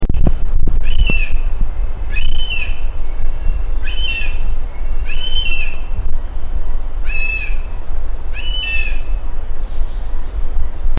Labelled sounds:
Black-and-chestnut Eagle (Spizaetus isidori)
- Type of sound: call
- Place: Nono-Tandayapa road, Pichincha, Ecuador
- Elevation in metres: 1800
- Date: 2007-11-07 14:00
- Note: Call from a fledged juvenile